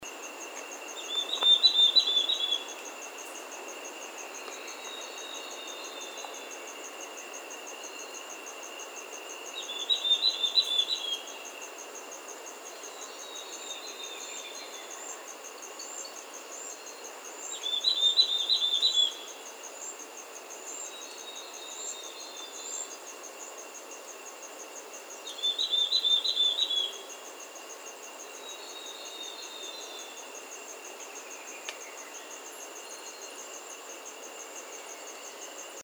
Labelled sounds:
Ferruginous-backed Antbird (Myrmoderus ferrugineus)
- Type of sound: song
- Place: Brownsberg, Suriname
- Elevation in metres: 460
- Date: 2011-03-16 11:25
- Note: Natural song from unseen bird near ground in dense treefall gap edge. Countersinging bird in background